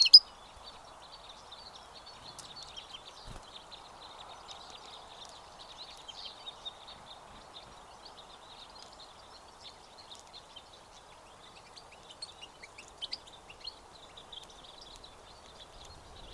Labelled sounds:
European Goldfinch (Carduelis carduelis)